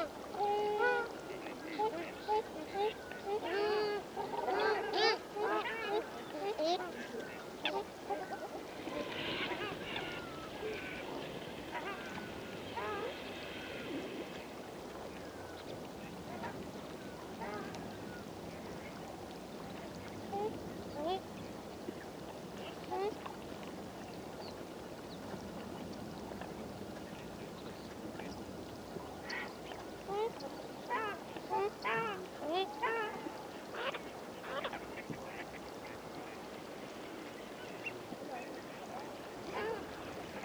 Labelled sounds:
Bar-headed Goose (Anser indicus)
- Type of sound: nocturnal flight call